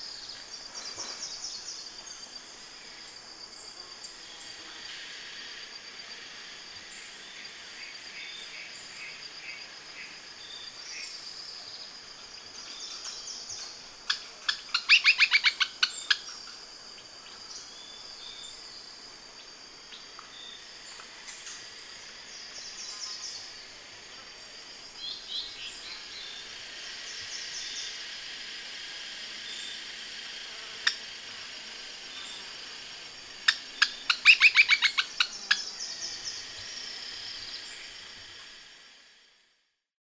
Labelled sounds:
Black-and-white Tody-Flycatcher (Poecilotriccus capitalis)